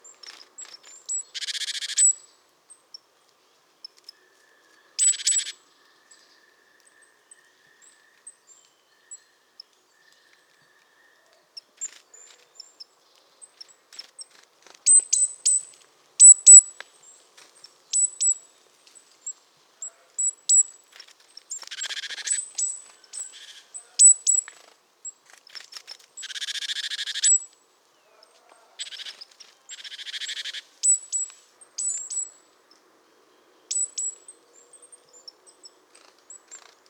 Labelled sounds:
Great Tit (Parus major)
- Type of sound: call, flight call
- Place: Arbonne-la-Forêt, Seine-et-Marne, Île-de-France, France
- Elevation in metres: 80
- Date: 2021-01-31 08:00